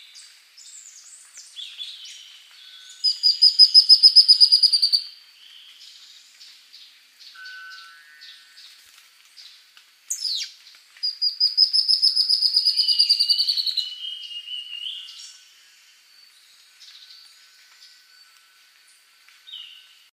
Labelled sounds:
Roraiman Antbird (Myrmelastes saturatus)